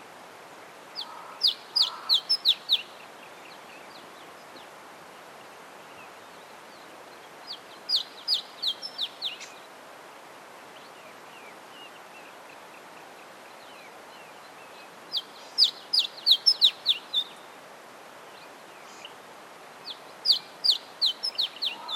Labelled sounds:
Cape Bunting (Emberiza capensis)
- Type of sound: song